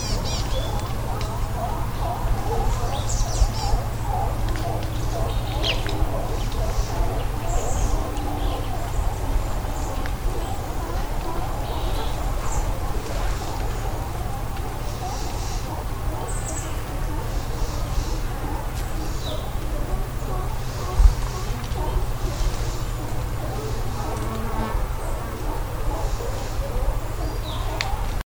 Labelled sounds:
Evening Grosbeak (Hesperiphona vespertina)
- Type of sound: call